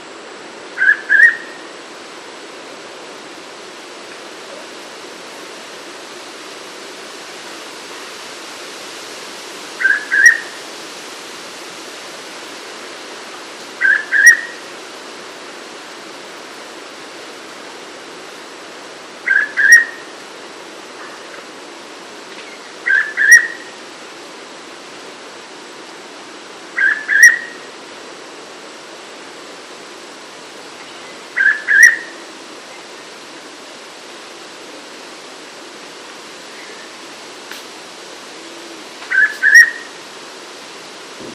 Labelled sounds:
Hooded Pitta (Pitta sordida)
- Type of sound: song